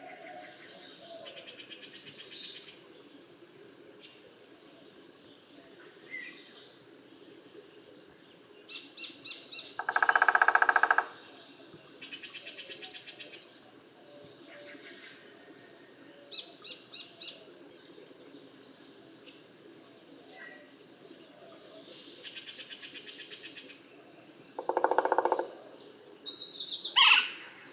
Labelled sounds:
Gila Woodpecker (Melanerpes uropygialis)